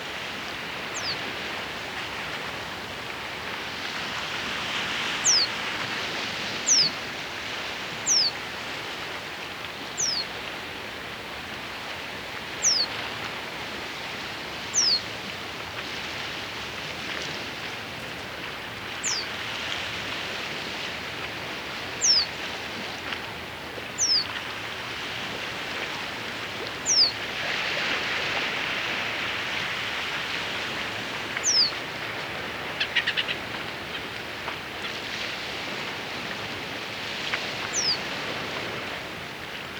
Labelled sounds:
Common Reed Bunting (Emberiza schoeniclus)
- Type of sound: call
- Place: Rheindelta: Neuer Rhein Mündung, Hard, Vorarlberg, Austria
- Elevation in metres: 400
- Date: 2021-03-12 12:00
- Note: from recording unattended for a few minutes, windy